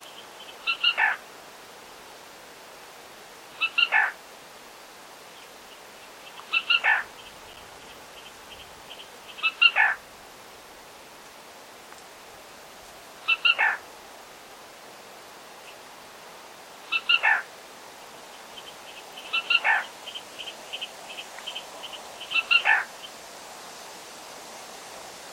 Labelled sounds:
Black Rail (Laterallus jamaicensis)
- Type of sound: song
- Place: Las Animas, Bent County, Colorado, United States
- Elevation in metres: 1200
- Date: 2014-06-06 22:15